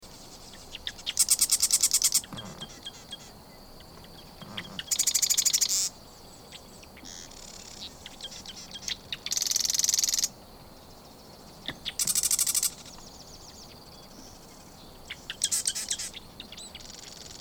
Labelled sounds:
Marsh Wren (Cistothorus palustris)
- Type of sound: song
- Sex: male
- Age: adult
- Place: Yolo Bypass Wildlife Area, Yolo County, CA, United States
- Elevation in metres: 0
- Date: 2021-05-05 10:43
- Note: Perched right up beside the car